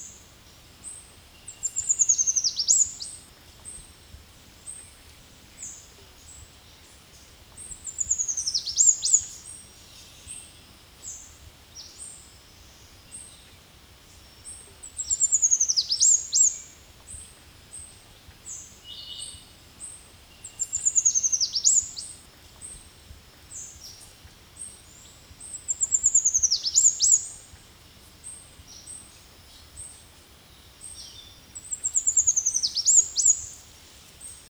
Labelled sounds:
Choco Vireo (Vireo masteri)
- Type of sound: song